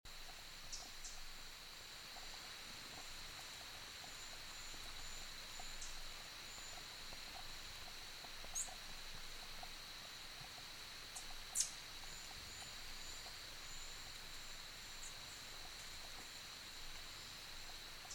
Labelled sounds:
Paradise Tanager (Tangara chilensis)